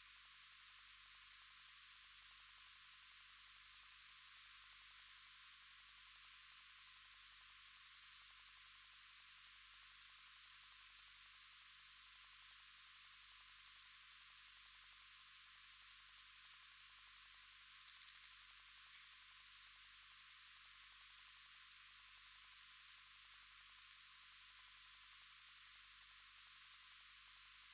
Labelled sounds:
Uromenus maroccanus
- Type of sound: calling song